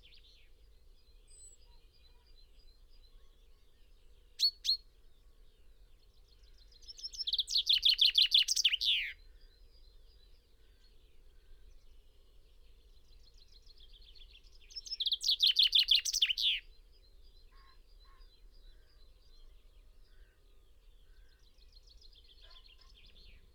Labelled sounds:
Common Chaffinch (Fringilla coelebs)